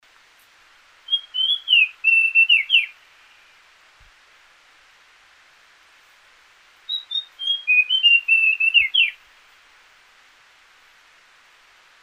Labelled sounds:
Mountain Blackeye (Zosterops emiliae)
- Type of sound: song
- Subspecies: emiliae
- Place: Mount Kinabalu, Sabah, Borneo, Malaysia
- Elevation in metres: 3600
- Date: 2008-07-05